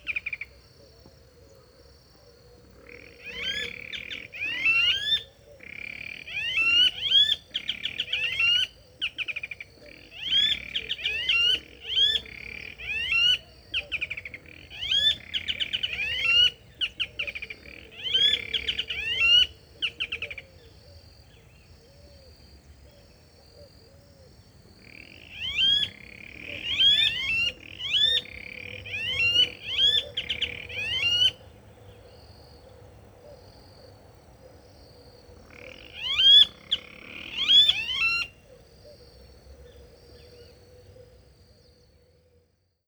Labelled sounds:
Blackish Rail (Pardirallus nigricans)
- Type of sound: song